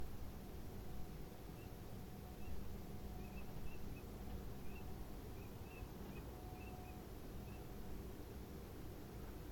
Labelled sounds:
Eurasian Teal (Anas crecca)
- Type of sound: call, nocturnal flight call
- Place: Region Hannover (near Uetze), Niedersachsen, Germany
- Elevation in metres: 60
- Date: 2021-03-23 03:00